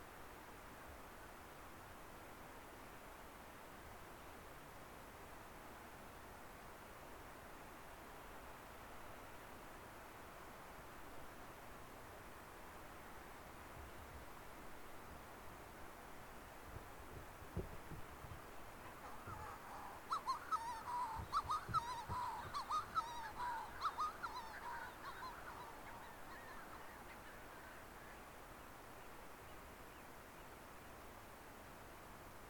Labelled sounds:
Manx Shearwater (Puffinus puffinus)
- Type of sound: song